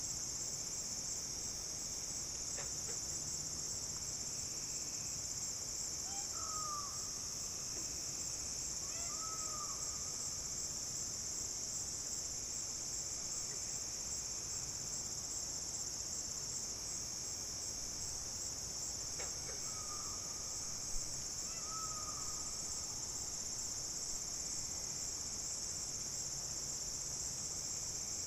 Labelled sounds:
Indian Peafowl (Pavo cristatus)
- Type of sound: call
- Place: Howard Township (near Howard), Centre County, Pennsylvania, United States
- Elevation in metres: 190
- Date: 2016-08-14 05:30